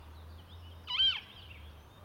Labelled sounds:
Western Marsh Harrier (Circus aeruginosus)
- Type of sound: call
- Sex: male
- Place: Wrocław Voivodeship (near Wrocław), Wrocław, Dolnośląskie, Poland
- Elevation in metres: 120
- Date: 2021-04-04 09:30
- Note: Bird vocalised during courtship displays in flight